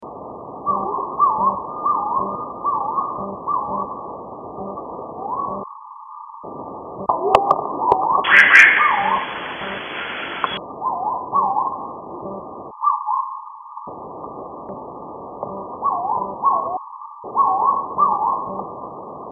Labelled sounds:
Purple-throated Fruitcrow (Querula purpurata)
- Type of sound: song
- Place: Ome Ecological Station, Purite River, Amazonas dep. 70 Km N of Leticia, Colombia
- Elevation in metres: 110
- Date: 2009-07-01 07:30
- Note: In floodplain forest